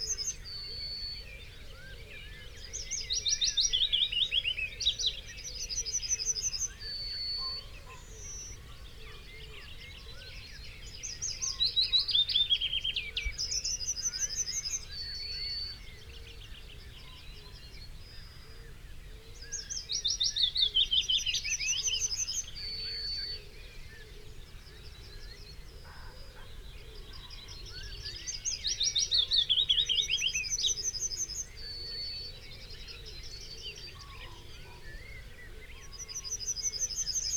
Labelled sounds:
Willow Warbler (Phylloscopus trochilus)
- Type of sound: song